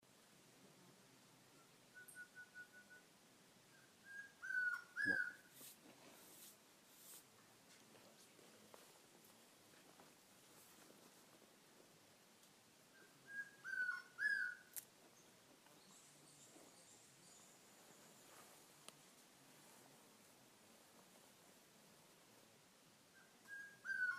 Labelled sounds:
Chestnut-crowned Antpitta (Grallaria ruficapilla)
- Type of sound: song
- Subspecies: ruficapilla
- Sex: male
- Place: Paz de las Aves, Pichincha, Ecuador
- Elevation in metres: 1800
- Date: 2016-09-29 12:00